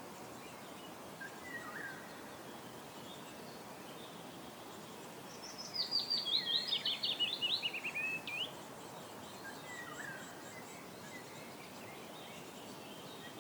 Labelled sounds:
Willow Warbler (Phylloscopus trochilus)
- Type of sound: song